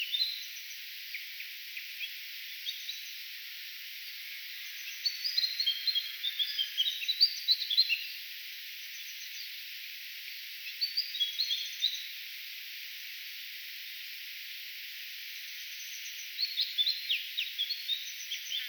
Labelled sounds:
Pemba White-eye (Zosterops vaughani)
- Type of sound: song